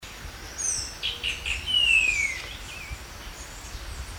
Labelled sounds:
Black-winged Saltator (Saltator atripennis)
- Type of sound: song
- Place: El Oro: Reserva Buenaventura 9 km WNW Piñas, Ecuador
- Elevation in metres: 650
- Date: 2008-01-19 07:00